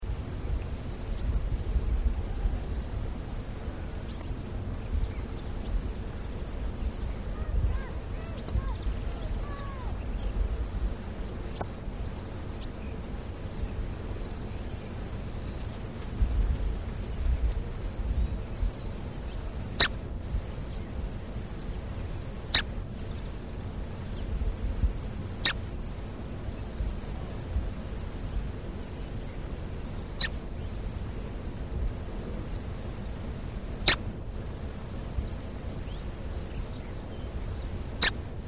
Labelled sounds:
Pampa Finch (Embernagra platensis)
- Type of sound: alarm call
- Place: Camillaya, near Inquisivi, La Paz, Bolivia
- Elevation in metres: 2750
- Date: 1993-12-05 8:00